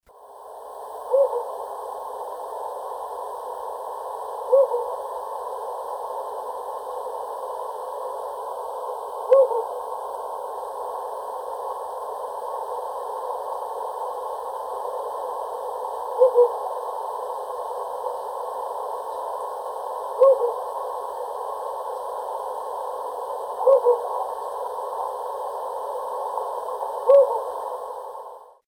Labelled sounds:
Jocotoco Antpitta (Grallaria ridgelyi)
- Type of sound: call
- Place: Zamora-Chinchipe: Tapichalaca reserve, Quebrada Honda, Ecuador
- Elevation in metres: 2500